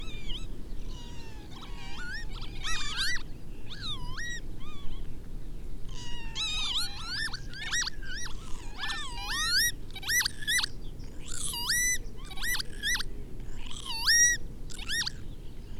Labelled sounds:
Northern Lapwing (Vanellus vanellus)
- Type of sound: call, flight call, song, wing beats
- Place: Ryedale District (near East Lutton), North Yorkshire, England, United Kingdom
- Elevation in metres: 90
- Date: 2011-05-21 06:36